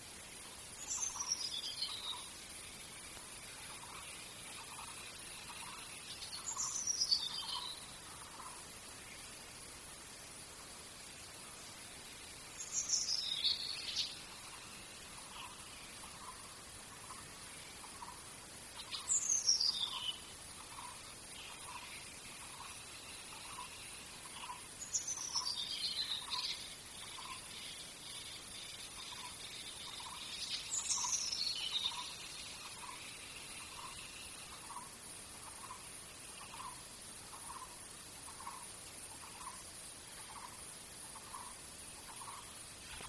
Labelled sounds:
Fulvous-chested Jungle Flycatcher (Cyornis olivaceus)
- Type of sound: song